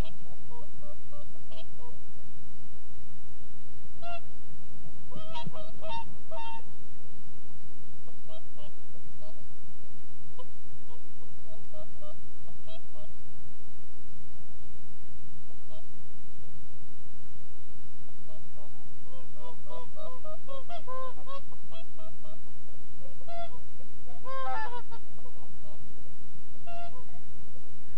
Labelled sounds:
Whooper Swan (Cygnus cygnus)
- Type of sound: nocturnal flight call